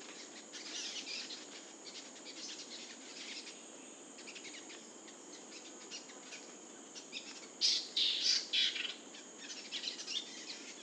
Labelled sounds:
Pin-striped Tit-Babbler (Mixornis gularis)